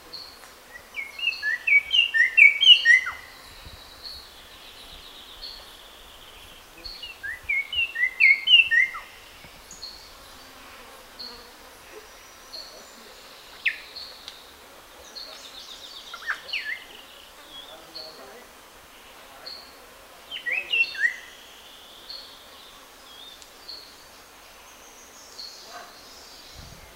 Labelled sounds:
Lesser Vasa Parrot (Coracopsis nigra)
- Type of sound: song